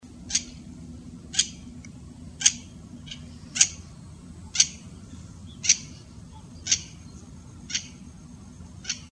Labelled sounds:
Ringed Kingfisher (Megaceryle torquata)
- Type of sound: flight call
- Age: adult
- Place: Ilha do Lisboa, Mundaú Lagoon, Maceió, Alagoas, Brazil
- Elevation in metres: 0
- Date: 2021-05-05 09:00